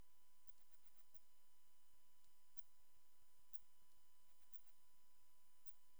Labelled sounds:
Soprano Pipistrelle (Pipistrellus pygmaeus)
- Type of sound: social call
- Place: Hundkärrstäppan intill beteshage Finspång Municipality, Östergötland County, Sweden
- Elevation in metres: 70
- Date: 2023-08-25 02:55
- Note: Intill beteshage ca 100 meter från Kvarnsjön